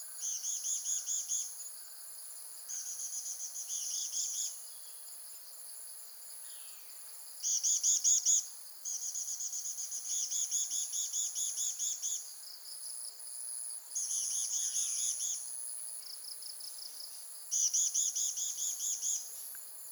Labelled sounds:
Rufescent Prinia (Prinia rufescens)
- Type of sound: call